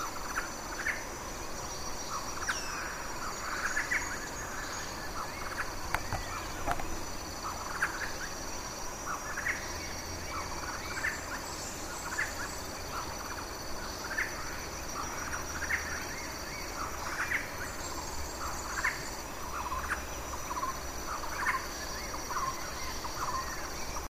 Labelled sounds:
Collared Babbler (Gampsorhynchus torquatus)
- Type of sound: call